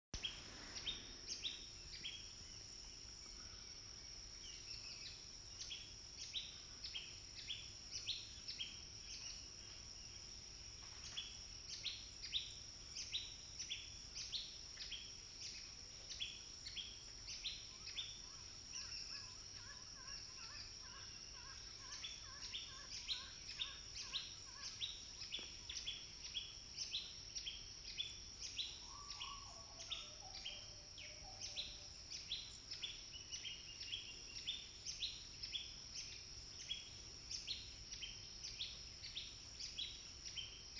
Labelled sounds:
Dusky Myzomela (Myzomela obscura)
- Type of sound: dawn song
- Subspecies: harterti
- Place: Kutini-Payamu (Iron Range) National Park (near Lockhart), Cook Shire, Queensland, Australia
- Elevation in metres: 70
- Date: 2021-06-10 06:30
- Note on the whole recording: Originally posted as a mystery recording. Singing well from trees by the duplex at the Green Hoose at dawn each day, maybe Brown Honeyeater? Thanks to Marc Anderson, this can now be assigned to Dusky Honeyeater, a new song for me and quite unlike the usual twittery excited calls